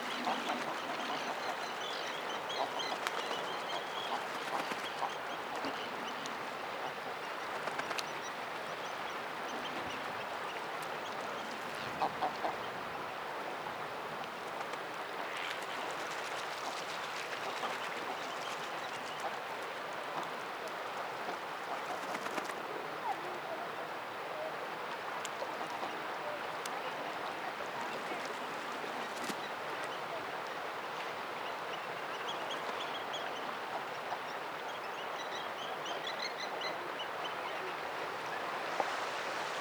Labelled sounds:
Common Eider (Somateria mollissima)
- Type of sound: call